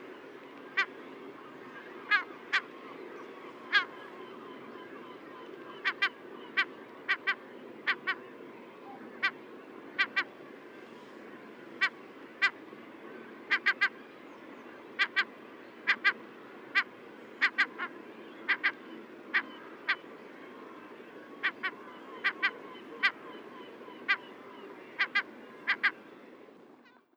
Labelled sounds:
Lesser Black-backed Gull (Larus fuscus)
- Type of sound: alarm call